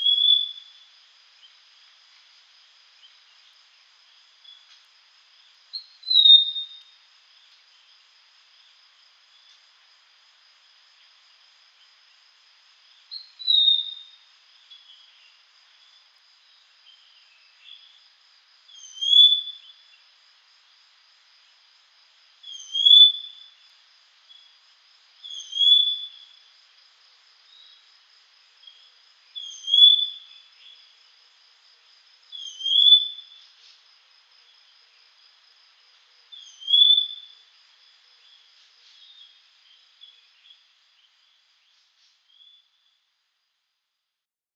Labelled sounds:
White-crowned Robin-Chat (Cossypha albicapillus)
- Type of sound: call